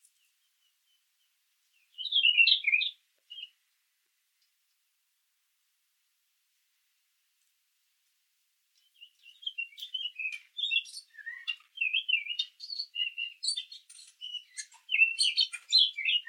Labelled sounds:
White-crowned Wheatear (Oenanthe leucopyga)
- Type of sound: call, song
- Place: Errachidia Province, Meknès-Tafilalet, Morocco
- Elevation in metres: 750
- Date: 2018-04-03 07:20
- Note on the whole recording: two interacting birds, same as XC410706, but filtered